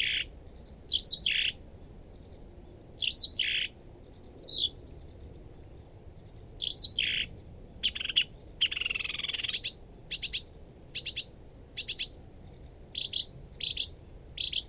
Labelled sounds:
Marsh Warbler (Acrocephalus palustris)
- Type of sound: song